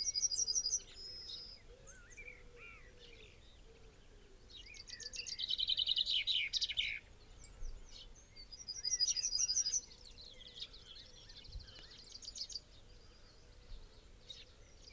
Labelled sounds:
Yellowhammer (Emberiza citrinella)